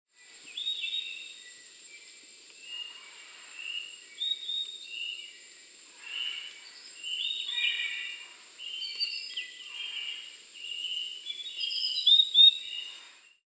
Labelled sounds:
Finsch's Euphonia (Euphonia finschi)
- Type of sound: call
- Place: Mozeskreek area, W Suriname, Suriname
- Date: 2014-03-12 12:00